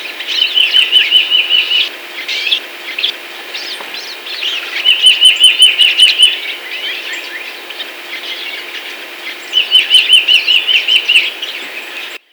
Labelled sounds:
Black-crested Titmouse (Baeolophus atricristatus)
- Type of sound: call
- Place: Guadalupe River State Park, Comal, Texas, United States
- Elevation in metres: 320
- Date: 2013-03-02 12:25
- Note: Normal call for this species